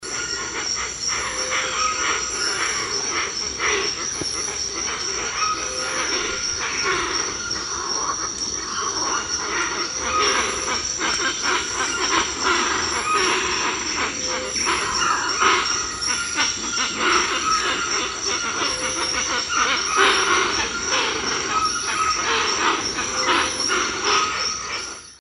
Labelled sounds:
Hoatzin (Opisthocomus hoazin)
- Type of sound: chorus
- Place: Reserva Extrativista Alto Juruá. Foz do Tejo, Brazil
- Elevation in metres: 220
- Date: 1999-09-27 08:00